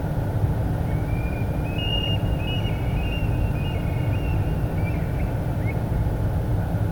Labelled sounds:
Eurasian Stone-curlew (Burhinus oedicnemus)
- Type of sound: nocturnal flight call
- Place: Nou Barris, Barcelona, Catalunya, Spain
- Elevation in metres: 90
- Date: 2020-04-05 00:00